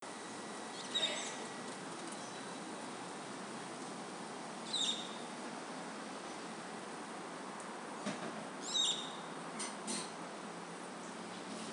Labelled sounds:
Boat-billed Flycatcher (Megarynchus pitangua)
- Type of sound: call
- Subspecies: pitangua
- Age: adult
- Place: Residencias Ducal, boulevard Raul Leoni, urbanizacion Caurimare, municipio Baruta, Caracas, Miranda, Venezuela
- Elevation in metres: 900
- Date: 2020-02-14 13:30
- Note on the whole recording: Llamado-call. Melopsittacus undulatus cautivo, diciendo 'que quiere' en español; M. undulatus captive, saying 'what do you want' in Spanish